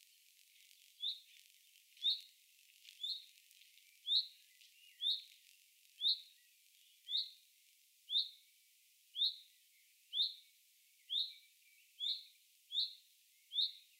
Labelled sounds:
Common Chaffinch (Fringilla coelebs)
- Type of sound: call